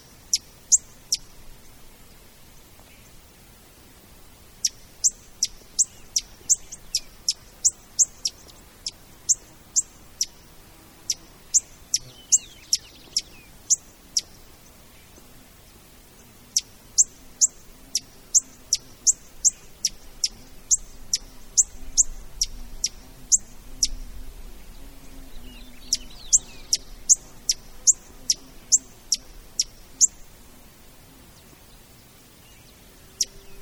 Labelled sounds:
White-vented Violetear (Colibri serrirostris)
- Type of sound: song